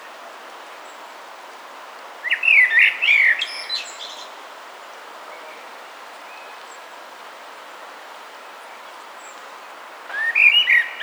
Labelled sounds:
Common Blackbird (Turdus merula)
- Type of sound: song
- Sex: male
- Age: adult
- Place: Utrecht, Utrecht, Utrecht, Netherlands
- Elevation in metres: 0
- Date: 2013-05-21 19:45
- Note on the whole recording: In my gardebn